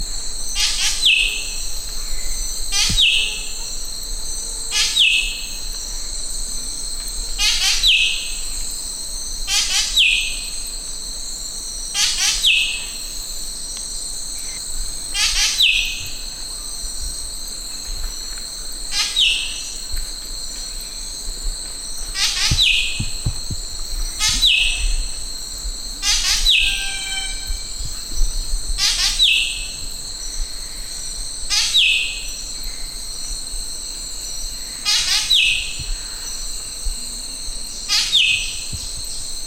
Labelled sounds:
Spangled Drongo (Dicrurus bracteatus)
- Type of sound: call
- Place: Saidowai Guesthouse, Sewa Bay, Normanby Island, Milne Bay Province, Papua New Guinea
- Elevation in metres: 15
- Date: 2009-02-28